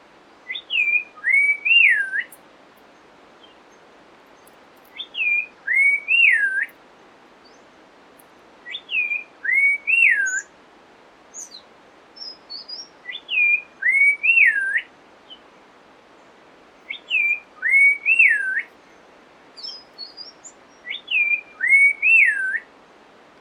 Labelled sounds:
Red-faced Liocichla (Liocichla phoenicea)
- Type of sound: call, song
- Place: Talkharka, East Sikkim, Sikkim, India
- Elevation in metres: 1900
- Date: 2019-10-22 16:01